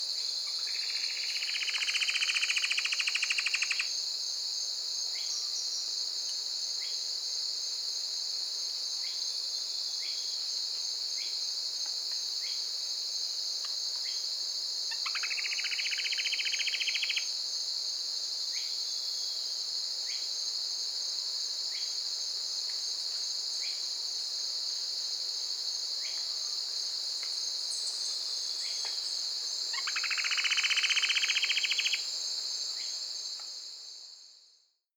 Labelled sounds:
Chestnut-belted Gnateater (Conopophaga aurita)
- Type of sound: song
- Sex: male
- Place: Reserva Natural Palmarí, Rio Javarí, AM, Brazil
- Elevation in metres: 80
- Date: 2020-10-09 08:00